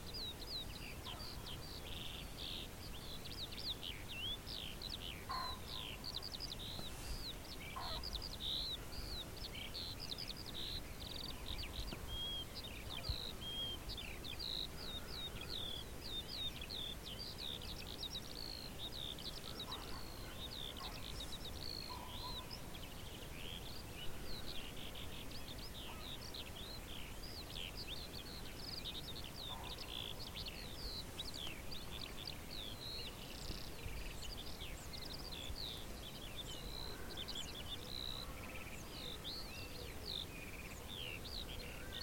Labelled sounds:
Eurasian Skylark (Alauda arvensis)
- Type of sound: song